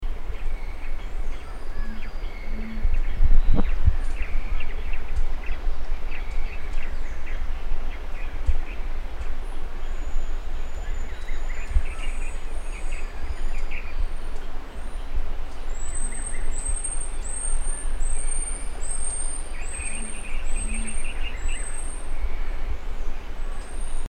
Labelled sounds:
Red-ruffed Fruitcrow (Pyroderus scutatus)
- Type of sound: song
- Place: Mata do Charme, Boa Nova-BA, Bahia, Brazil
- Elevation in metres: 800
- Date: 2022-09-19 06:00